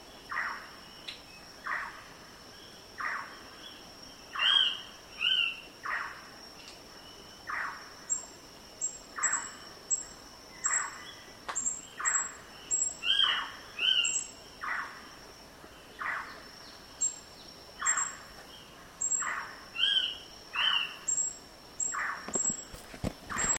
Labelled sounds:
Hornbill Friarbird (Philemon yorki)
- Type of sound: call